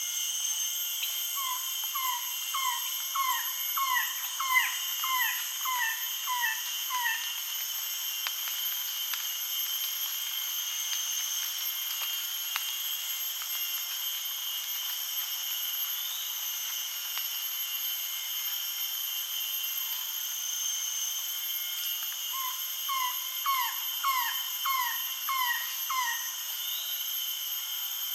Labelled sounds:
Red-naped Trogon (Harpactes kasumba)
- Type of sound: call
- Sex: male
- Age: adult
- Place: Panti Bird Sanctuary, Johor, Malaysia
- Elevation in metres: 10
- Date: 2023-09-03 08:30